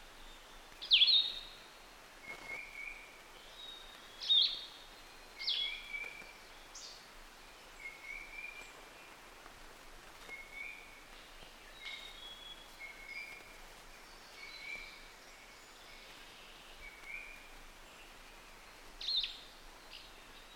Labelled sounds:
Blue-headed Vireo (Vireo solitarius)
- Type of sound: song